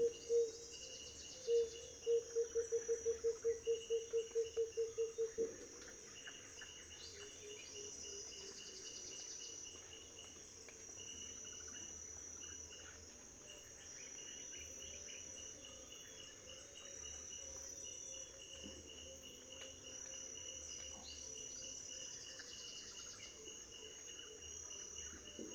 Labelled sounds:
Tambourine Dove (Turtur tympanistria)
- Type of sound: song